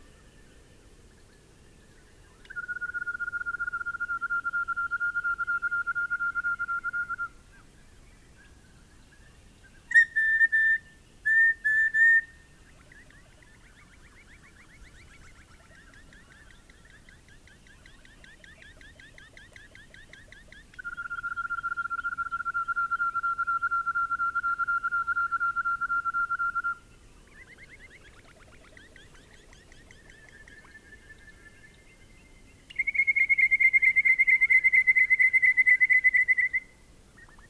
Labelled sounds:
Spiny-cheeked Honeyeater (Acanthagenys rufogularis)
- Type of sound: dawn song